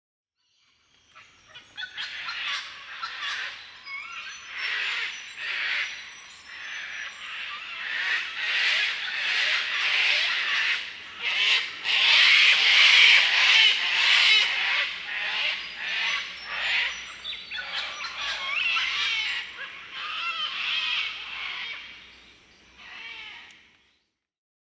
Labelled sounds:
Sulphur-crested Cockatoo (Cacatua galerita)
- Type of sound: call
- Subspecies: galerita
- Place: Royal National Park, New South Wales, Australia
- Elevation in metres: 60
- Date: 2013-04-09 08:30